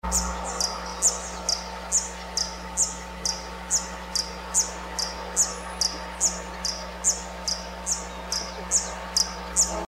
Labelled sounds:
Lesser Violetear (Colibri cyanotus)
- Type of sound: call
- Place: Volcan Irazu National Park, Costa Rica
- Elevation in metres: 3400
- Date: 2014-01-06 10:30